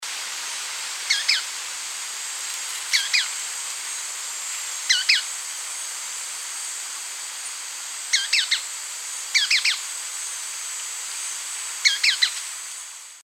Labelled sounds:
Mouse-colored Tyrannulet (Phaeomyias murina)
- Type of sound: call
- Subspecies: murina
- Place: Aquidauana, MS. Road to Barra Mansa, Brazil
- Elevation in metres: 174
- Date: 2000-01-11 08:58
- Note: Road to Bara Mansa. Dry forest